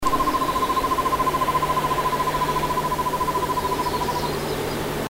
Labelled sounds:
Asian Barred Owlet (Glaucidium cuculoides)
- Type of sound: song
- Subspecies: cuculoides
- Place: Pine Crest Resort, Bhimtal, Uttarakhand, India
- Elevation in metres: 1700
- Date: 2011-03-02